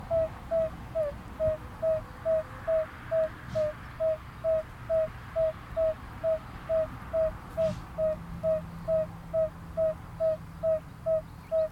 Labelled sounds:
Yellow-Bellied Toad (Bombina variegata)
- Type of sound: advertisement call
- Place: Arrondissement d'Avallon (near Island), Yonne, Bourgogne-Franche-Comté, France
- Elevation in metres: 180
- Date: 2022-06-03 16:33